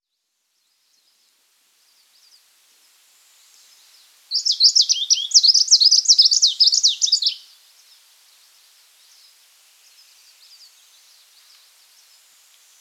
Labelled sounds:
Two-barred Warbler (Phylloscopus plumbeitarsus)
- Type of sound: song
- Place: 东灵山, Beijing, China
- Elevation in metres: 2010
- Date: 2023-05-28 12:19
- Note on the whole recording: this song belongs to a group of two-barred-like warblers breeding at the peak of Mt.Ling, whose identity is still under discussion. the song is similar to that of two-barred but with noticable difference from their typical song, and the population is now suggested to belong to the greenish warbler by some. DNA samples are taken and results are soon to show